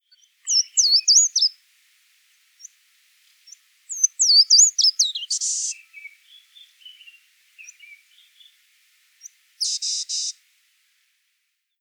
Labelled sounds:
Fairy Flycatcher (Stenostira scita)
- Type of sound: call
- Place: Klerksdorp, Southern DC, North West, South Africa
- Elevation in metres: 1400
- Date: 2019-08-01 07:00
- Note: Bird foraging from one tree to the next. Wind noise reduced